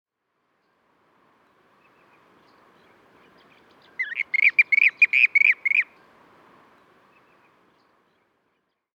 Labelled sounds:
Olive Bee-eater (Merops superciliosus)
- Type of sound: flight call
- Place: Anakao Ocean Lodge, Madagascar
- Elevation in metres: 10
- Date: 2015-11-06 17:00